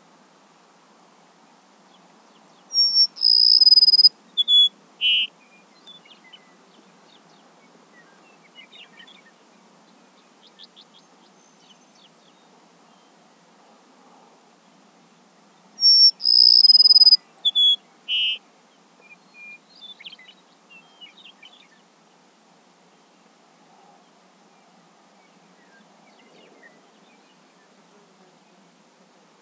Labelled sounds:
Cassin's Sparrow (Peucaea cassinii)
- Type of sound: song